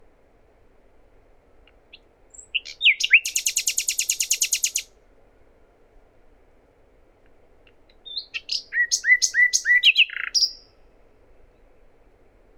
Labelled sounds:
Common Nightingale (Luscinia megarhynchos)
- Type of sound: song
- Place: Belgentier, Var, Provence-Alpes-Côte d'Azur, France
- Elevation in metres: 190
- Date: 2018-04-22 05:00